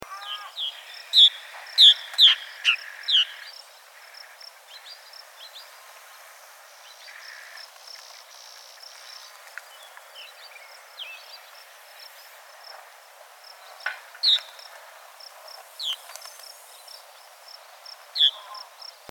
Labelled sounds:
Purple Martin (Progne subis)
- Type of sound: call
- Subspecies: subis
- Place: Arrowwood NWR, Stutsman Co., North Dakota, United States
- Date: 2007-06-14 04:00
- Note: calls from males and females near a martin house